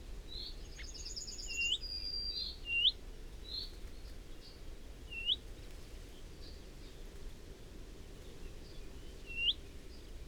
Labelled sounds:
Willow Warbler (Phylloscopus trochilus)
- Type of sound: call, song
- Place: Ryedale District (near West Lutton), North Yorkshire, England, United Kingdom
- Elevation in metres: 100
- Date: 2016-07-01 06:36